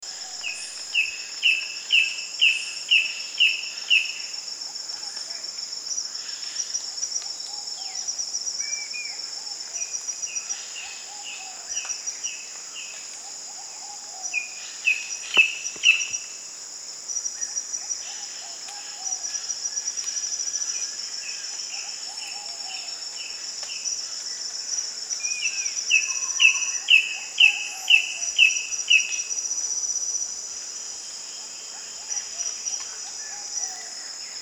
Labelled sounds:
Bamboo Antshrike (Cymbilaimus sanctaemariae)
- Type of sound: song
- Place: Colniza, Mato Grosso, Brazil
- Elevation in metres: 100
- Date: 2016-07-15 9:30
- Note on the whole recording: Bamboo stands on the left bank of Aripuanã River